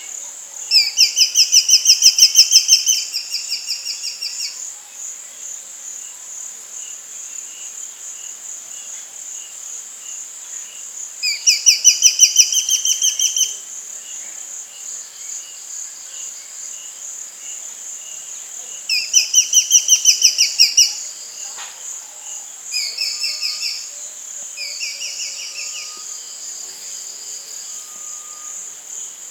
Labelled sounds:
Little Sparrowhawk (Accipiter minullus)
- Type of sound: call